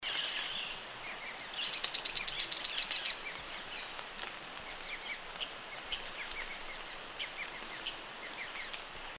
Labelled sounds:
Buff-fronted Foliage-gleaner (Dendroma rufa)
- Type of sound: canto e chamado
- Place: Cachoeira da Araponga, Apiai-SP, São Paulo, Brazil
- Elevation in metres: 590
- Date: 2017-03-20 07:30
- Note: habitat:Mata Atlântica; recorder:Sony PCM-M10; microphone:Sennheiser ME-066; volume setting:4.; weather:Nublado